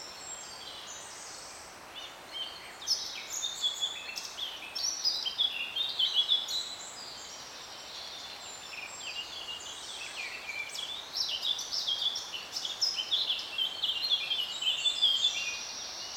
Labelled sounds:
Eurasian Blackcap (Sylvia atricapilla)
- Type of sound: song